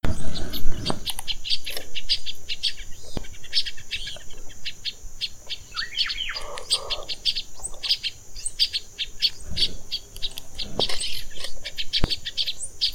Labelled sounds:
Silver-beaked Tanager (Ramphocelus carbo)
- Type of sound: song
- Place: Santa Rita do Novo Destino, Goiás, Chácara Jayrson, Brazil
- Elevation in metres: 500
- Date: 2020-12-30 7:33